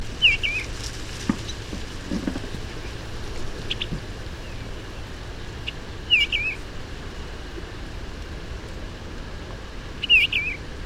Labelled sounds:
Eastern Bluebird (Sialia sialis)
- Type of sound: song
- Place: Los Mazos RMO, Casimiro Castillo, Jalisco, Mexico
- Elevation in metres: 1700
- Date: 2017-01-09 09:30
- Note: wildtronics mono amplified dr05 oak forest several birds around